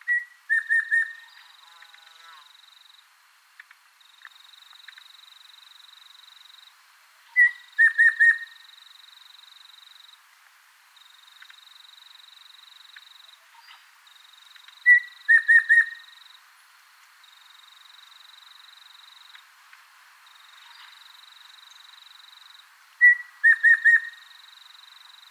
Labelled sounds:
Bay Antpitta (Grallaria capitalis)
- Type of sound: song